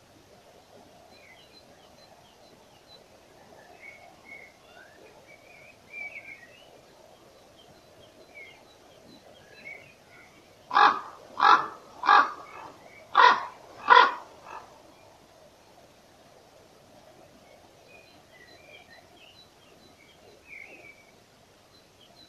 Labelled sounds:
Northern Raven (Corvus corax)
- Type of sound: call